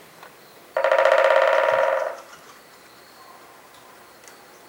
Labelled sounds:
White-backed Woodpecker (Dendrocopos leucotos)
- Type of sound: drumming
- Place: Shizen Kansatsu No Mori, Amami, Kagoshima, Japan
- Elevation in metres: 170
- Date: 2018-05-18 11:32